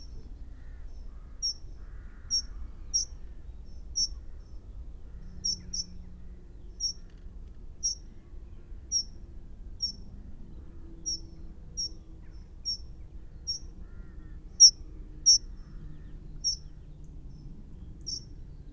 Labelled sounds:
Dunnock (Prunella modularis)
- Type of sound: call
- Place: Ryedale District (near West Heslerton), North Yorkshire, England, United Kingdom
- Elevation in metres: 170
- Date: 2018-01-30 08:46